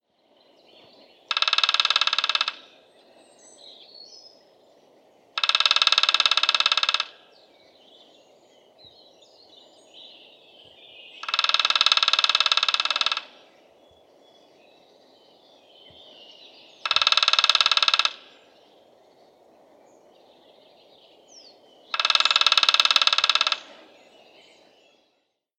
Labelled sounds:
Lesser Spotted Woodpecker (Dryobates minor)
- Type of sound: drumming
- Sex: male
- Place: Krokbäck, Umeå Municipality, Västerbottens län, Sweden
- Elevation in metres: 110
- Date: 2020-05-01 07:00